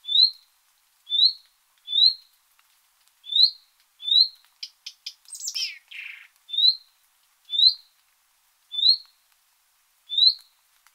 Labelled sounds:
Blyth's Reed Warbler (Acrocephalus dumetorum)